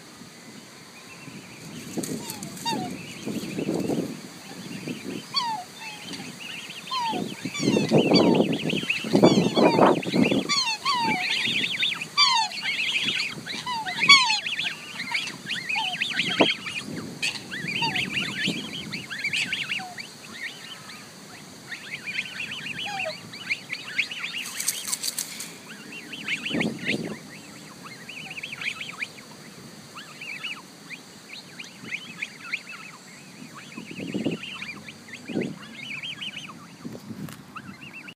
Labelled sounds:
Black Swan (Cygnus atratus)
- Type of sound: call